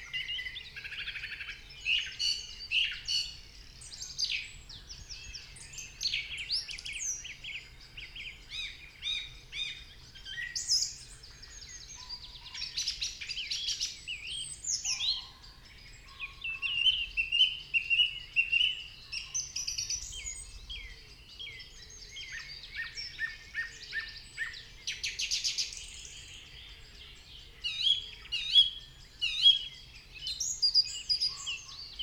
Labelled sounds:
Song Thrush (Turdus philomelos)
- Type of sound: song